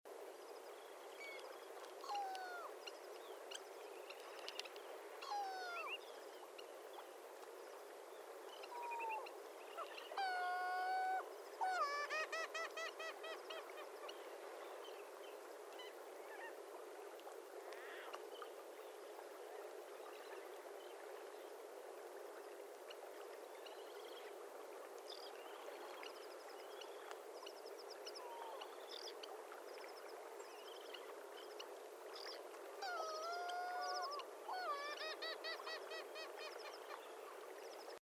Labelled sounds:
Sooty Gull (Ichthyaetus hemprichii)
- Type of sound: call, song
- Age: adult
- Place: King Abdullah University Of Science And Technology, Jiddah, Makkah Province, Saudi Arabia
- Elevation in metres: 0
- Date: 2021-12-16 11:07